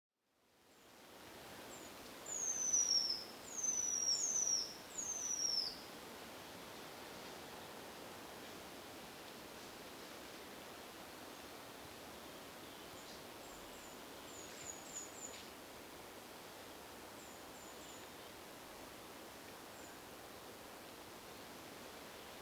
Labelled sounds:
Grey Cuckooshrike (Ceblepyris caesius)
- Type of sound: call
- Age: adult
- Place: Mbona Private Nature Reserve, Wartburg district, KwaZulu-Natal, South Africa
- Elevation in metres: 1300
- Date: 1995-11-04 08:30
- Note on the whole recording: Two birds calling from tree canopy in Afromontane mistbelt forest. Some wind in the trees affects the recording somewhat. Original recording analogue; converted to digital. Recording modified slightly, using high pass filtering and normalization